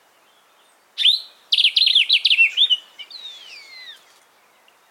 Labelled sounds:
Sombre Greenbul (Andropadus importunus)
- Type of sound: song
- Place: Harold Porter Botanical Gardens, Betty's Bay, South Africa
- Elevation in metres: 30
- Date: 2018-07-30 11:27
- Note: This is a cut from the longer recording XC429387. In this cut, the bird gives a particularly classic rendering of the species' song: "Willie! Come and have a fight! Scaaaaaaared..." Note: In this cut, a bit of interference from another bird species (not sure of ID) has been filtered out